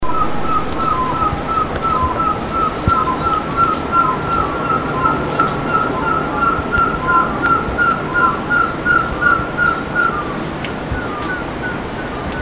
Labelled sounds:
Red-breasted Partridge (Arborophila hyperythra)
- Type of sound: duet, song
- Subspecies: erythrophrys
- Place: Mount Kinabalu, Bukit Ular trail, Sabah, Borneo, Malaysia
- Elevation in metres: 1750
- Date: 2009-08-14
- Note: At least four birds heard here. Little bit of leaf noise